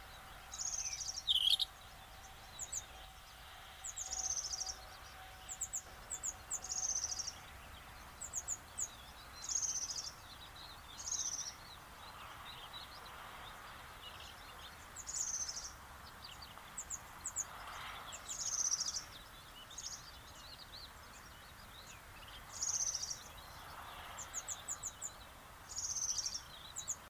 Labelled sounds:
European Serin (Serinus serinus)
- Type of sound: call